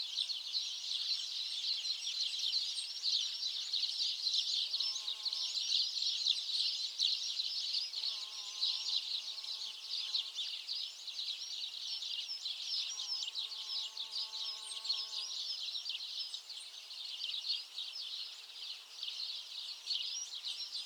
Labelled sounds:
Spanish Sparrow (Passer hispaniolensis)